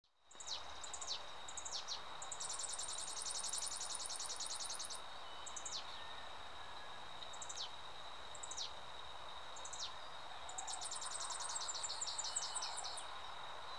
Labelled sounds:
Grassland Yellow Finch (Sicalis luteola)
- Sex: male
- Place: Chocontá, Cundinamarca, Colombia
- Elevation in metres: 2700
- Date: 2017-06-19 09:00